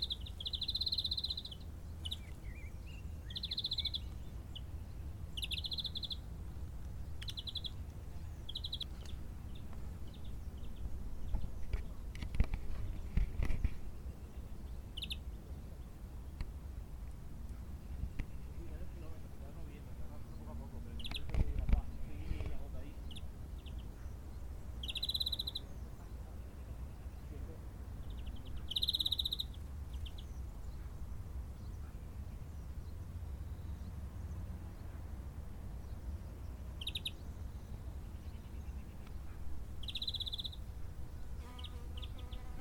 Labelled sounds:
European Greenfinch (Chloris chloris)
- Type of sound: song